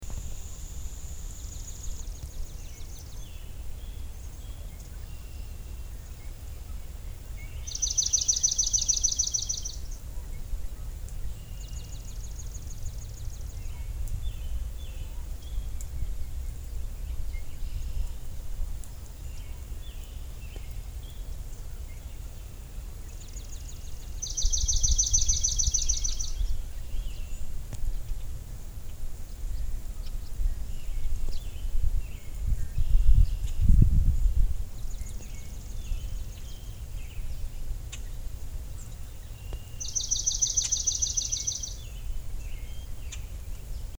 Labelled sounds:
Swamp Sparrow (Melospiza georgiana)
- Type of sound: duet, song
- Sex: male
- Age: adult
- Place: Plum Island, Newbury, Essex County, Massachusetts, United States
- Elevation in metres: 0
- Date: 2021-04-20 07:30
- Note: Two male swamp sparrows countersinging, three songs apiece